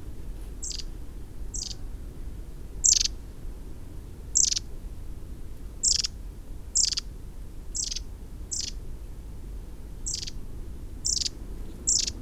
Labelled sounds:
Long-tailed Tit (Aegithalos caudatus)
- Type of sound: call